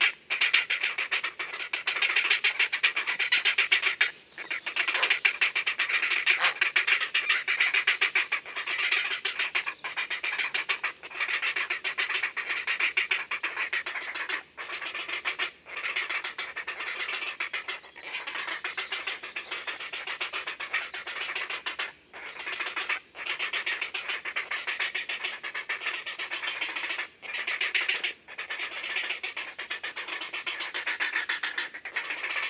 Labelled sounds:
Grey Heron (Ardea cinerea)